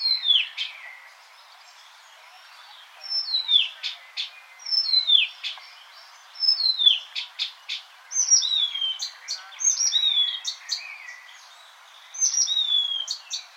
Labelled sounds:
Blyth's Reed Warbler (Acrocephalus dumetorum)
- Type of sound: song